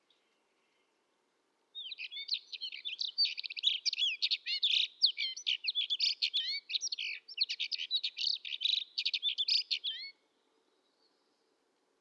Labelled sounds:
Alpine Accentor (Prunella collaris)
- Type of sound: song
- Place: Le Reposoir, Haute-Savoie, Auvergne-Rhône-Alpes, France
- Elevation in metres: 1900
- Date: 2020-06-11 07:00